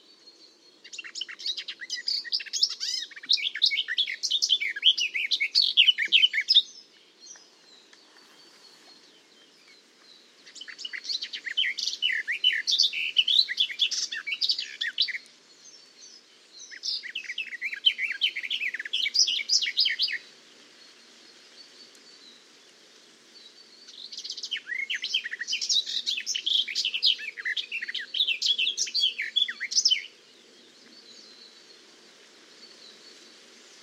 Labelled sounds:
Garden Warbler (Sylvia borin)